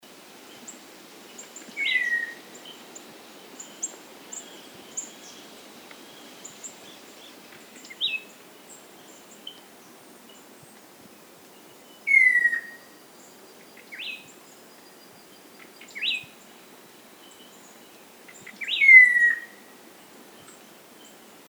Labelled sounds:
Rufous-faced Antpitta (Grallaria erythrotis)
- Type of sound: call
- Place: Sta Cruz: Camino a Locotal, 2.9 km NNE Mirador de Siberia, Bolivia
- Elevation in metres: 2200
- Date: 2023-01-28 07:01